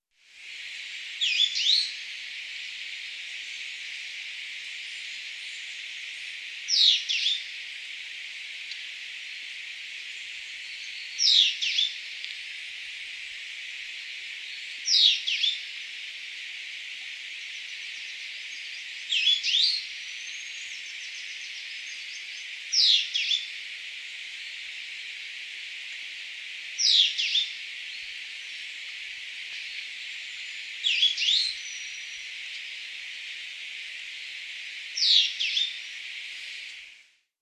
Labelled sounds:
Grey-eared Brushfinch (Atlapetes melanolaemus)
- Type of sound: song
- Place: Manu road high, Peru
- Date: 2009-07-20 07:30
- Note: ID certainty 80%. (Archiv. tape 541 side A track 138 seq. A)